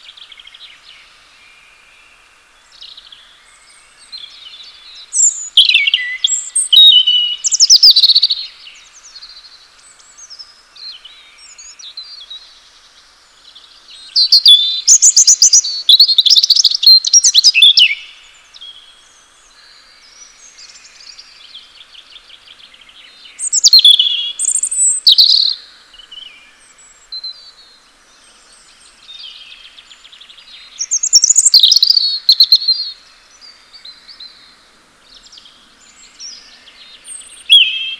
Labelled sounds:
European Robin (Erithacus rubecula)
- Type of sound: song